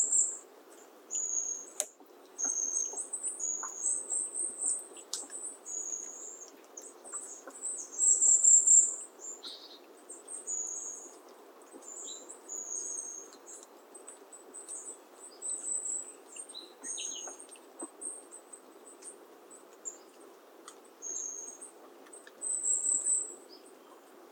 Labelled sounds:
Common Firecrest (Regulus ignicapilla)